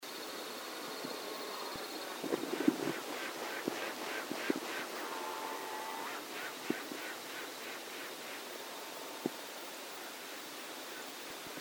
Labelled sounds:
Jabiru (Jabiru mycteria)
- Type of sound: wingbeats
- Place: Santa Fe, Santa Cruz, Bolivia
- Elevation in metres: 170
- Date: 1999-07-22 10:30
- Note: One of two birds flying low over me in grassy, seasonally flooded riverbed near Chiquitano deciduous forest